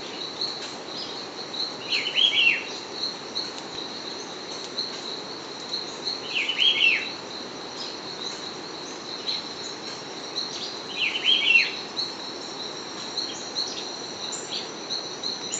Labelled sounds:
Rufous-browed Peppershrike (Cyclarhis gujanensis)
- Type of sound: song